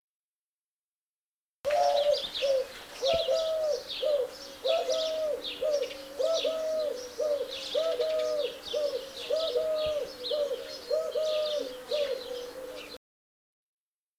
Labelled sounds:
Eurasian Collared Dove (Streptopelia decaocto)
- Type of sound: call
- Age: adult
- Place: Verada Tour Guest House, Somova, Romania
- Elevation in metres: 20
- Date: 2022-04-27 07:30
- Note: Recorded with my ZOOM H5 Handy Recorder. High Pass Filter applied with Audacity Setting next to me when I have my breakfast outside the room